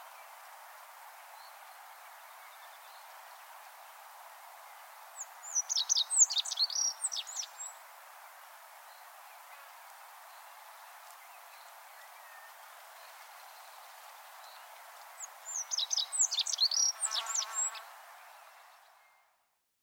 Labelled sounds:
Rock Bunting (Emberiza cia)
- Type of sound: song